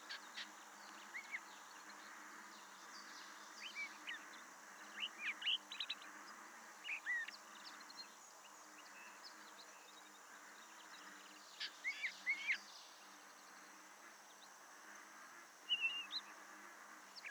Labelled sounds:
Crissal Thrasher (Toxostoma crissale)